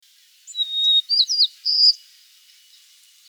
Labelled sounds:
White-crowned Sparrow (Zonotrichia leucophrys)
- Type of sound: song
- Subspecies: gambelii
- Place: San Diego, San Diego, California, United States
- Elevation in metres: 100
- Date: 2014-10-11 10:20
- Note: This is the song of the wintering subspecies gambelii. Although it is not the breeding season, these birds often sing at this time of year